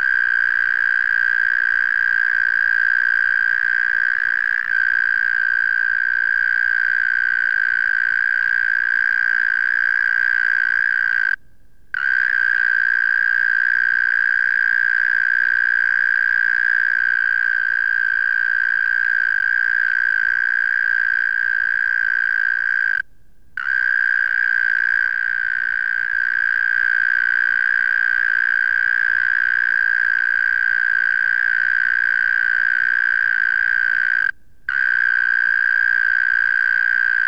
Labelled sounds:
European mole cricket (Gryllotalpa gryllotalpa)
- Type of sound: calling song
- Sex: male
- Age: adult
- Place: Burgenland, Illmitz am Neusiedler See, Austria
- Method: studio recording
- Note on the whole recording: Filename: 1666grgr.wav; tape no.: KW90; filter: not filtered; original on UHER 1 Spur 1: 075-